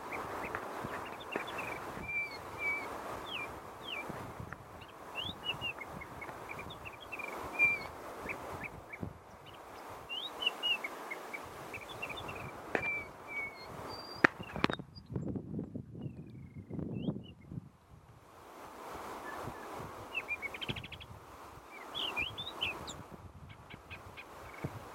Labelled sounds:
Chestnut-vented Warbler (Curruca subcoerulea)
- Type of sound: song